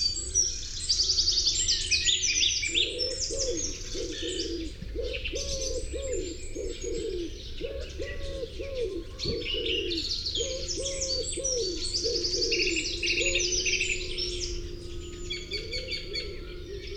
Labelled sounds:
Song Thrush (Turdus philomelos)
- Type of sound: song